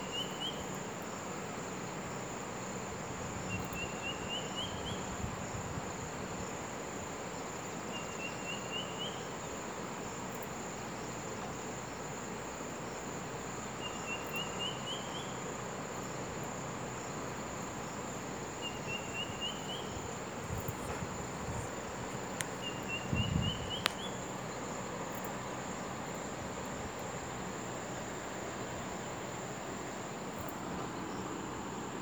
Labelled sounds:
Fork-tailed Drongo-Cuckoo (Surniculus dicruroides)
- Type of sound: call